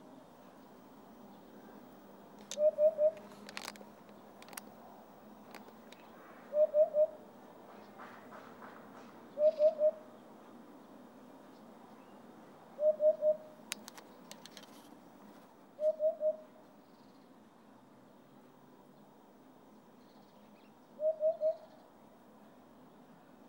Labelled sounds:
African Hoopoe (Upupa africana)
- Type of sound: call